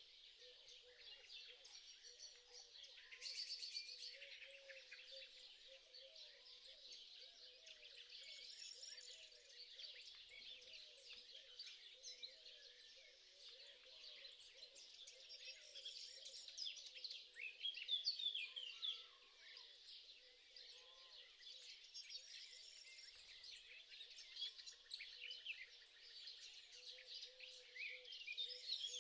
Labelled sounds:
Common Blackbird (Turdus merula)